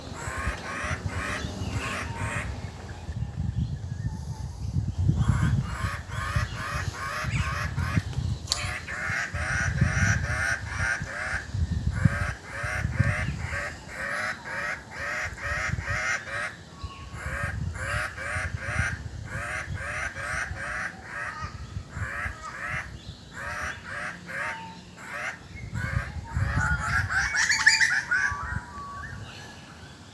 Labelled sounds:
Grey Butcherbird (Cracticus torquatus)
- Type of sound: alarm call
- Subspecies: torquatus
- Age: adult
- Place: Aspley, Brisbane City, Queensland, Australia
- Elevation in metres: 30
- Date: 2020-09-13 08:56
- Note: single bird harassing a sleeping possum; beak snap at 0:08